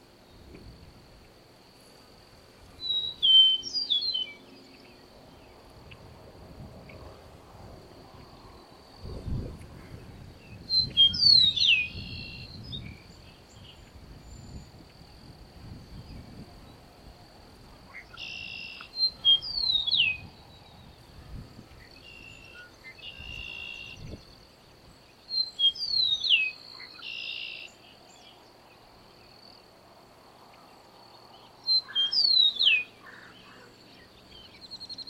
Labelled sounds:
Eastern Meadowlark (Sturnella magna)
- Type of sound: song